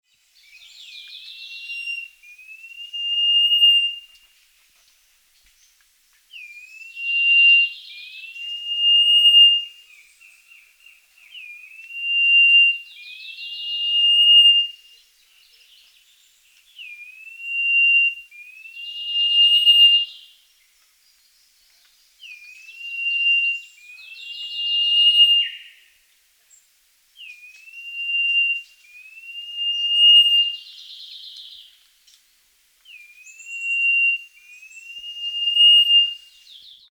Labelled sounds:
Crossley's Vanga (Mystacornis crossleyi)
- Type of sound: song
- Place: Andasibe, Perinet, Toamasina, Madagascar
- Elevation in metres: 950
- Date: 2019-08-27